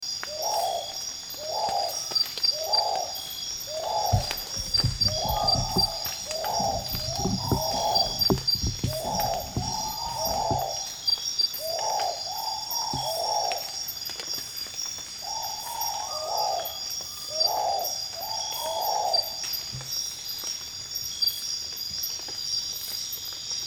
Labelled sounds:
Ochre-bellied Boobook (Ninox ochracea)
- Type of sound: song
- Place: Kulawi, Sulawesi, Indonesia
- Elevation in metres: 1030
- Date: 2009-10-05 01:06